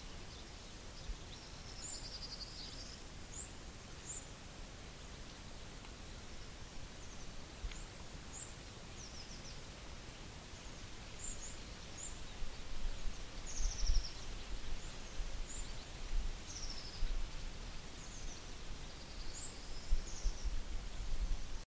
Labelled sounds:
Eurasian Nuthatch (Sitta europaea)
- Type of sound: begging call
- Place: área recreativa del real de la jara, sevilla, andalucía, Spain
- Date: 2015-06-15